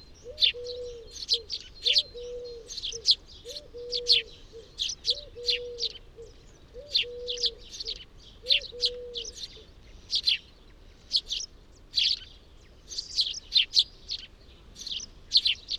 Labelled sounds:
Eurasian Tree Sparrow (Passer montanus)
- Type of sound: call